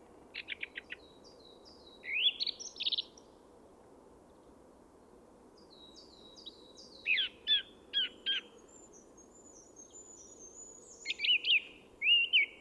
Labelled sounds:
Song Thrush (Turdus philomelos)
- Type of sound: song